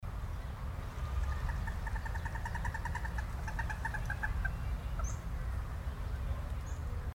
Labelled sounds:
Common Moorhen (Gallinula chloropus)
- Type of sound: call
- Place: Córdoba, Córdoba, Andalucía, Spain
- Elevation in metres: 100
- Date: 2017-12-30
- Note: Audio grabado en dormidero urbano, en el Río Guadalquivir, a su paso por la ciudad de Córdoba